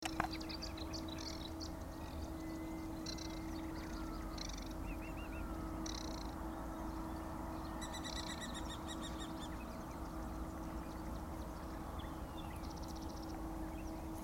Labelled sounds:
Aquatic Warbler (Acrocephalus paludicola)
- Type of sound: Call
- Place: Aiguamolls de l'Empordà, Girona, Spain
- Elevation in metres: 5
- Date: 2012-04-21